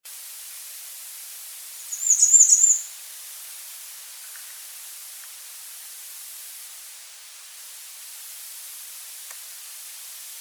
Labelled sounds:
Bay-breasted Warbler (Setophaga castanea)
- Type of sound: song
- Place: Pittsburg, Coos, New Hampshire, United States
- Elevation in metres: 440
- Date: 1994-07-02
- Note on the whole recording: Probably response to playback from a male in Betula patch amid boreal conifer-dominated forest